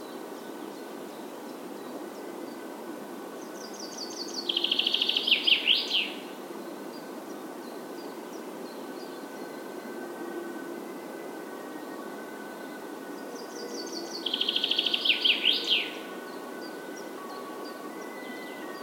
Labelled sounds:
Common Chaffinch (Fringilla coelebs)
- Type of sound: song